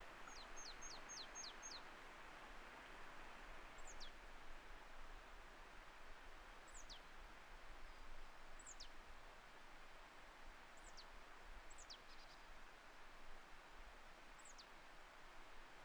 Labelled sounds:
Marsh Tit (Poecile palustris)
- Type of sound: call, song
- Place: Bosque de Gamueta, Huesca, Aragón, Spain
- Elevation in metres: 1300
- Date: 2019-04-20 09:00